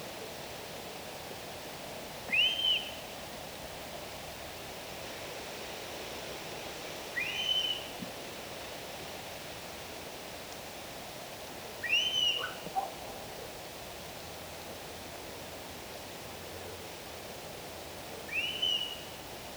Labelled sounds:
Eurasian Stone-curlew (Burhinus oedicnemus)
- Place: Aljarafe (near Castilleja del Campo), Seville, Andalusia, Spain
- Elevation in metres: 40
- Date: 2023-01-18 19:15
- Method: in the hand